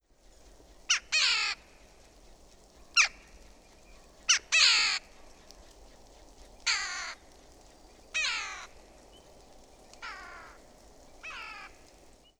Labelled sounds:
Western Jackdaw (Coloeus monedula)
- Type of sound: flight call
- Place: Baggböle, Umeå, Västerbottens län, Sweden
- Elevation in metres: 10
- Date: 2019-03-15 07:30